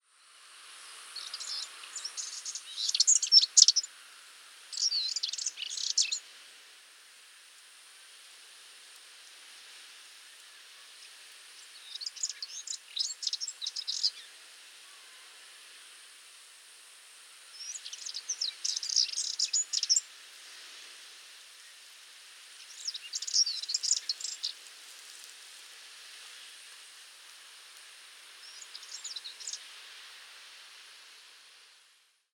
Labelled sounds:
Moltoni's Warbler (Curruca subalpina)
- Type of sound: song
- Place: Arrondissement de Calvi (near Palasca), Haute-Corse, Corse, France
- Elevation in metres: 40
- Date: 2021-06-22 11:30